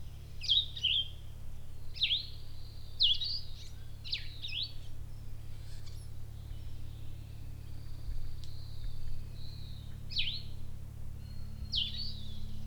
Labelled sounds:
Cassin's Vireo (Vireo cassinii)
- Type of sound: song